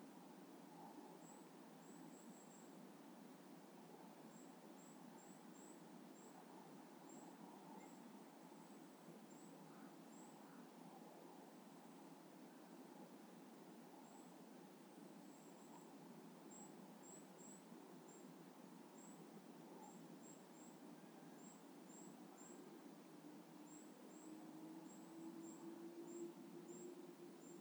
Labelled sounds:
Goldcrest (Regulus regulus)
- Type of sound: call